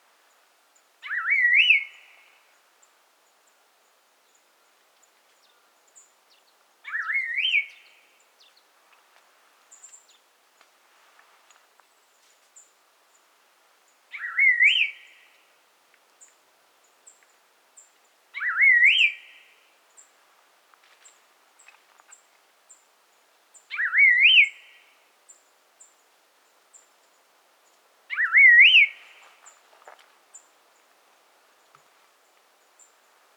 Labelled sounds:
Assam Laughingthrush (Trochalopteron chrysopterum)
- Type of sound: song